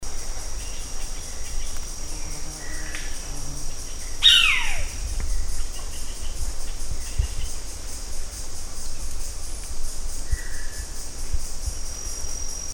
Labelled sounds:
Bar-bellied Pitta (Hydrornis elliotii)
- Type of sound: call
- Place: Cambodia Seima Biodiversity Conservation Area - ONP Trail, Cambodia
- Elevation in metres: 130
- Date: 2012-03-20 13:00